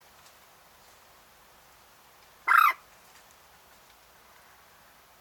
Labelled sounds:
Common Moorhen (Gallinula chloropus)
- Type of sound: call
- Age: adult
- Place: Vega Media (near Finca Maximino), Murcia, Región de Murcia, Spain
- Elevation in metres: 120
- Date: 2022-10-10
- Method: in the hand
- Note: Complejo de una depuradora que ha sido naturalizado en forma de varias lagunas con abundante cinturón de vegetación palustre y alguna zona arbolada